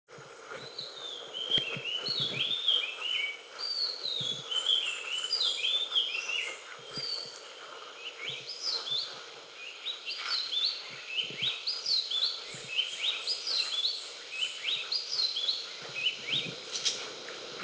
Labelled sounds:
Philippine Magpie-Robin (Copsychus mindanensis)
- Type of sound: song
- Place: Banica Tributary, Negros Oriental, Central Visayas, Philippines
- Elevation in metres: 460
- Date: 2014-04-30 06:00